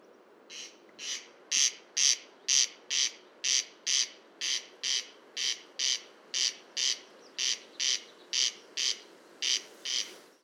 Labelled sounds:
Corn Crake (Crex crex)
- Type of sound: song
- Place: Ängsbacka, Umeå Municipality, Västerbottens län, Sweden
- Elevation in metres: 0
- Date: 2018-05-18 10:00